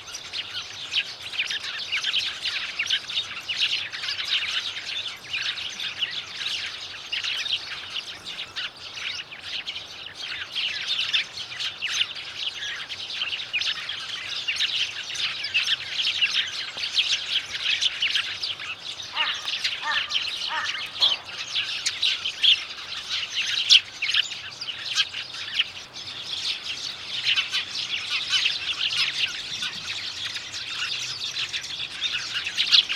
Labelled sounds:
Eurasian Tree Sparrow (Passer montanus)
- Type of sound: call